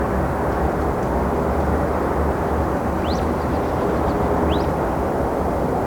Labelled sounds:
Mandarin Duck (Aix galericulata)
- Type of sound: nocturnal flight call
- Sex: male
- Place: Great Britain (near Shirley), West Midlands, England, United Kingdom
- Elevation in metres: 130
- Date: 2020-04-29 21:30
- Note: The recording of a males whistles were made of a bird flying over a garden on a suburban housing estate during a night recording session. No modification of the recording has been made